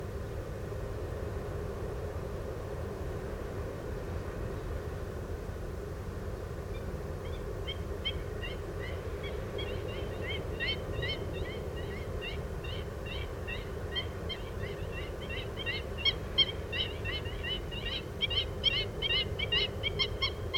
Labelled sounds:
Black-winged Stilt (Himantopus himantopus)
- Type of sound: nocturnal flight call
- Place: Devesa de L'Albufera, Valencia, Spain
- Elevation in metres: 0
- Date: 2024-04-17 03:30